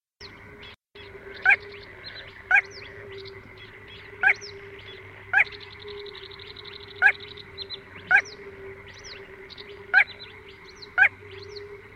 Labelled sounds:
Little Crake (Zapornia parva)
- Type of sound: call
- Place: Biebrza Marshes, Poland
- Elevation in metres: 110
- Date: 2009-05-08 22:50
- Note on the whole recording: Call in the nigh from a wet meadow